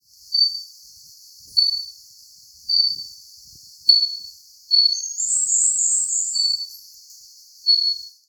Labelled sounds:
Sakhalin Leaf Warbler (Phylloscopus borealoides)
- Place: Ao Phang-nga, Mangrowe Road, Thailand
- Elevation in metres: 10
- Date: 2023-01-29 08:00